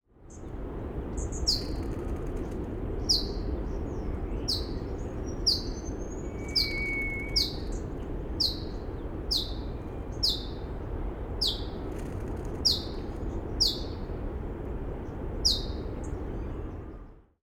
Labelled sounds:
New Holland Honeyeater (Phylidonyris novaehollandiae)
- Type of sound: call
- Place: Ansons Bay, Break O'Day Council, Tasmania, Australia
- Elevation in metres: 10
- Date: 2020-11-22 08:30